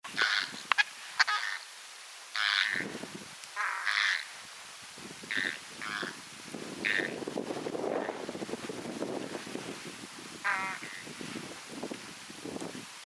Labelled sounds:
Chilean Flamingo (Phoenicopterus chilensis)
- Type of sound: call
- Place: R16-Strobel Plateau, Santa Cruz Province, Argentina
- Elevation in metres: 1000
- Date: 2019-02-01 20:00
- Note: Multiple individuals being flushed by my approach, about 150ft away. All vox are flamingoes except for the Coscoroba Swan calling at about 0:01